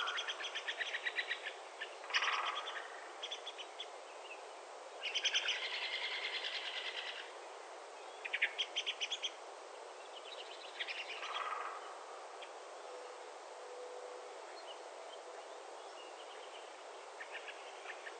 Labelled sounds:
Great Spotted Woodpecker (Dendrocopos major)